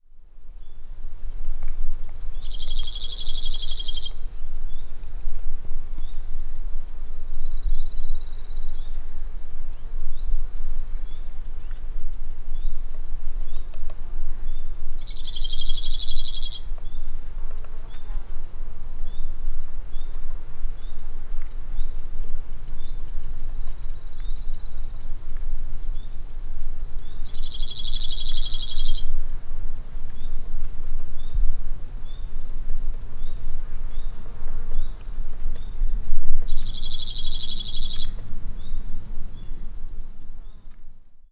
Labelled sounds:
Cirl Bunting (Emberiza cirlus)
- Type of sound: song
- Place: Coudols, France
- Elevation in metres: 500
- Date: 2012-08-08